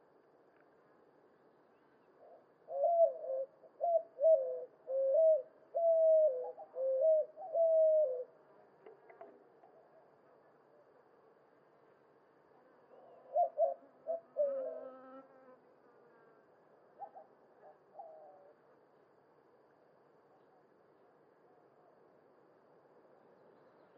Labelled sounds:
White-winged Dove (Zenaida asiatica)
- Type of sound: song